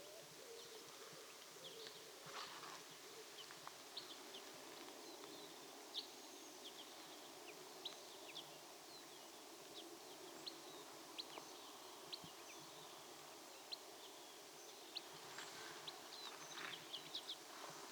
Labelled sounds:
Lesser Redpoll (Acanthis cabaret)
- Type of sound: flight call